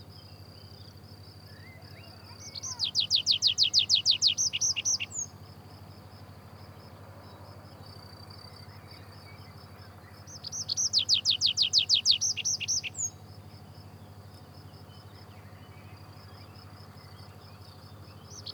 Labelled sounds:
Tree Pipit (Anthus trivialis)
- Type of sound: song